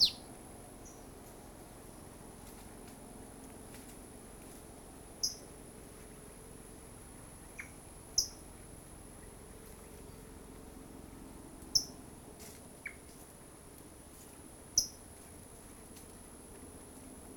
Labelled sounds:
Flavescent Warbler (Myiothlypis flaveola)